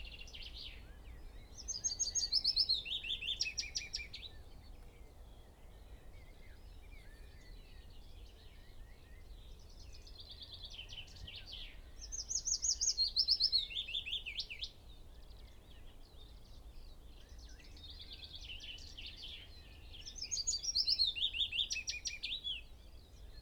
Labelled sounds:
Willow Warbler (Phylloscopus trochilus)
- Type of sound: song